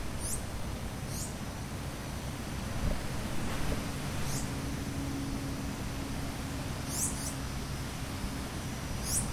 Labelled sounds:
Brazilian Tanager (Ramphocelus bresilia)
- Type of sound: call
- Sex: male
- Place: Pista Claudio Coutinho, Rio de Janeiro, Brazil
- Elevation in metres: 0
- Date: 2017-01-26 07:40